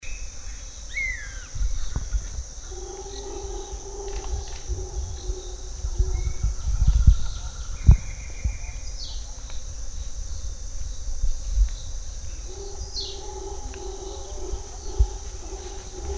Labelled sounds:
Crane Hawk (Geranospiza caerulescens)
- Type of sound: call
- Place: OTS station, Palo Verde National Park, Guanacaste Costa Rica, Costa Rica
- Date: 2009-05-16 5:30